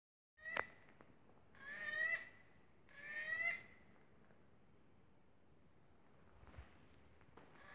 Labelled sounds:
Black-billed Mountain Toucan (Andigena nigrirostris)
- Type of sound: call, song
- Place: PNN Chingaza, El Manzano - Mundo Nuevo, La Calera, Cundinamarca, Colombia
- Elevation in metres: 2900
- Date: 2016-01-30 09:30